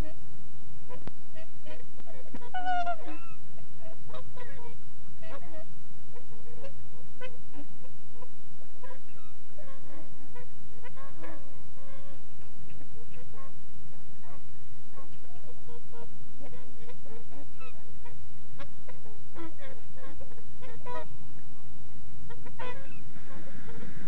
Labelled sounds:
Whooper Swan (Cygnus cygnus)
- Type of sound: nocturnal flight call